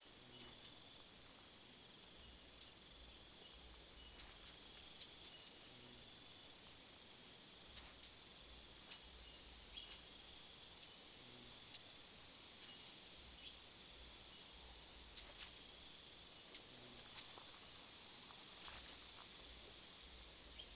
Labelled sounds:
Striated Thornbill (Acanthiza lineata)
- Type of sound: call
- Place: Scheyville NP, New South Wales, Australia
- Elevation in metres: 50
- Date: 2017-02-12 09:30
- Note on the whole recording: Bird calling while feeding